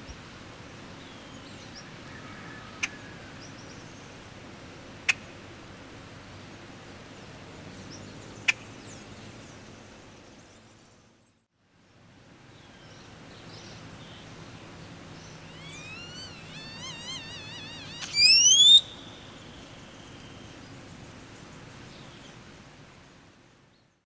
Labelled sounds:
Great-tailed Grackle (Quiscalus mexicanus)